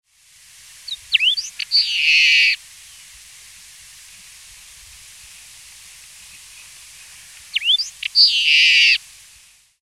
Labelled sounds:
Long-tailed Meadowlark (Leistes loyca)
- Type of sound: song
- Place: PN Lago Puelo, Chubut, Argentina